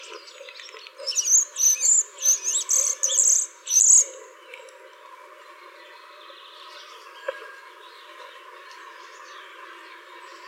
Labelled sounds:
Common Starling (Sturnus vulgaris)
- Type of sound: alarm call, call, song
- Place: Bobingen / Schwettinger -in Bayern, Germany
- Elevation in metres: 516
- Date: 2018-07-07 09:00